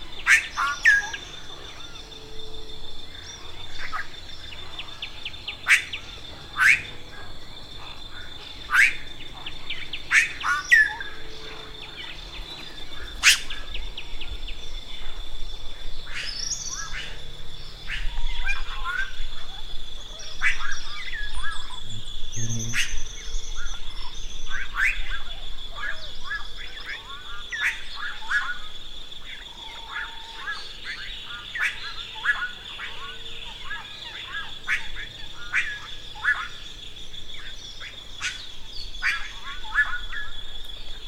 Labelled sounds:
Red-rumped Cacique (Cacicus haemorrhous)
- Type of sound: dawn song